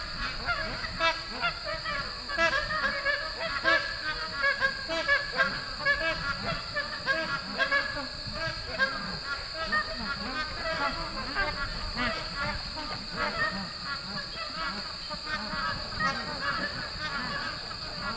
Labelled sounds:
Magpie Goose (Anseranas semipalmata)
- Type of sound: call